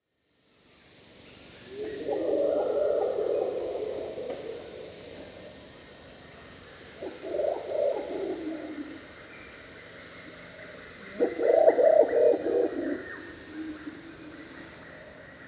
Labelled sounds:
Green Imperial Pigeon (Ducula aenea)
- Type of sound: call
- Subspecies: paulina
- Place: Sulawesi: Tangkoko lowlands, Indonesia
- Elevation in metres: 30
- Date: 2018-05-04 09:00